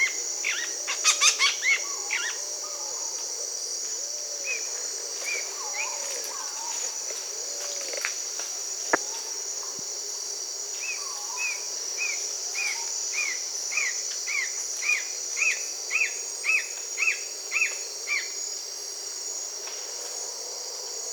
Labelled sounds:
Brown Nunlet (Nonnula brunnea)
- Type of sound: song
- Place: Sani Lodge, Sucumbíos, Ecuador
- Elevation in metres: 240
- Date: 2019-05-18 07:30
- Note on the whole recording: agitated song after playback, same ind. as XC475357